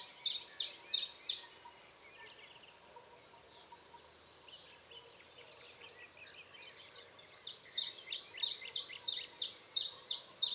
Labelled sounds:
Common Chiffchaff (Phylloscopus collybita)
- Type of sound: song